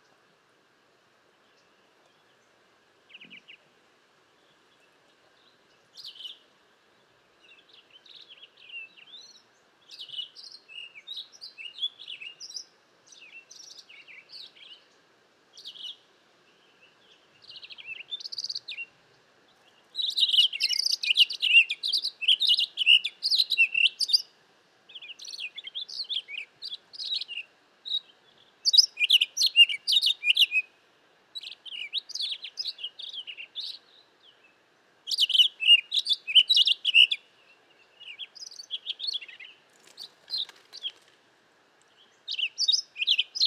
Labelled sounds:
Townsend's Solitaire (Myadestes townsendi)